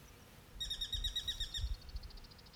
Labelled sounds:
Collared Sparrowhawk (Accipiter cirrocephalus)
- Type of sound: call
- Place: Kalbarri, Shire of Northampton, Western Australia, Australia
- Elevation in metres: 40
- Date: 2020-12-08 05:30
- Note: Single alarm-type call as bird flew from a perch to another tree. Partial trill from Australasian grebe in background